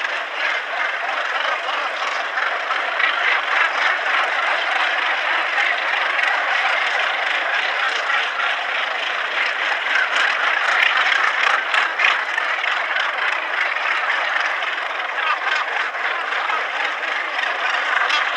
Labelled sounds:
Northern Gannet (Morus bassanus)
- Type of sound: call